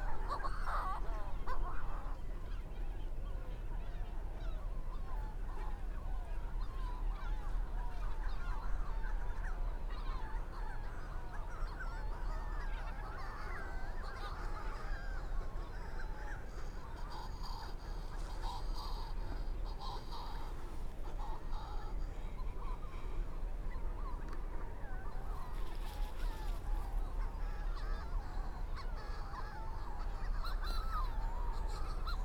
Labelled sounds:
Manx Shearwater (Puffinus puffinus)
- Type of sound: call